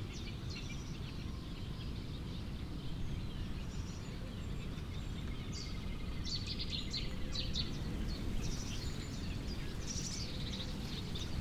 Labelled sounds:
Cetti's Warbler (Cettia cetti)
- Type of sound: song